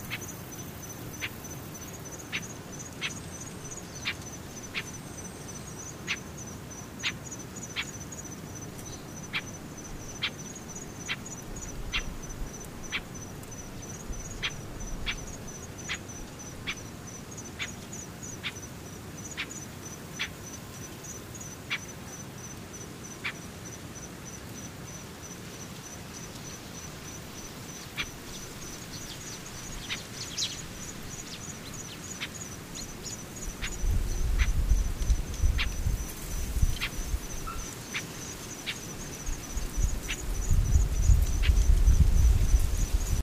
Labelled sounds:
Siberian Rubythroat (Calliope calliope)
- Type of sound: call